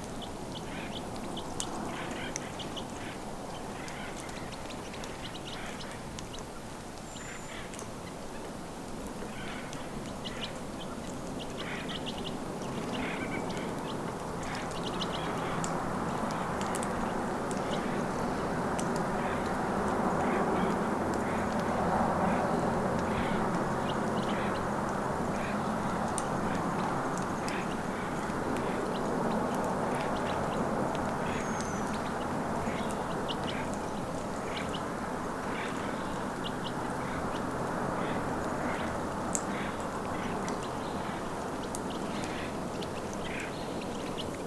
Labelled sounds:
Red Crossbill (Loxia curvirostra)
- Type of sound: flight call